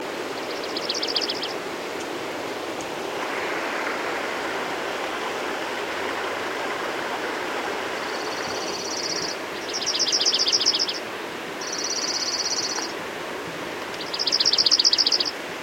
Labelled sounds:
Dark-eyed Junco (Junco hyemalis)
- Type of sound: song
- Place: Buckhorn Campground, San Gabriel Mountains, Los Angeles County, California, United States
- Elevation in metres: 2000
- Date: 2015-02-15 12:30
- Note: Two songs from two oregon dark-eyed juncos. The birds were feeding on the ground. Same birds as in XC213753. These sounds were on the same file as in XC213753 but later in the recording. In between I dictated notes, so rather than splice the files together, I split them into two. Noise from a nearby creek is also audible. Equipment: Olympus LS-10s, Sennheiser ME62 microphone, and a Telinga 22 inch dish. Modifications to the file: cropped